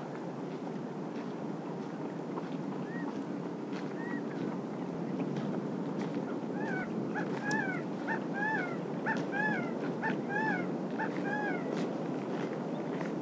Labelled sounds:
Gambel's Quail (Callipepla gambelii)